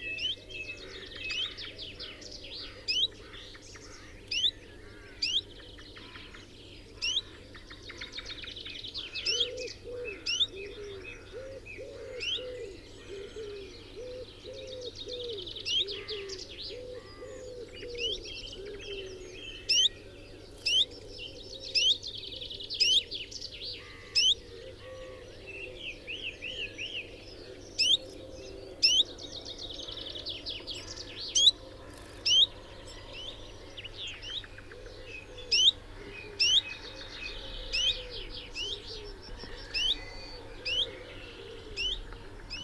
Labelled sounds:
Common Chiffchaff (Phylloscopus collybita)
- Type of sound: call